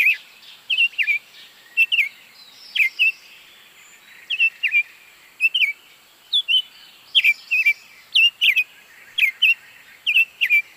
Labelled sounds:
Summer Tanager (Piranga rubra)
- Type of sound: song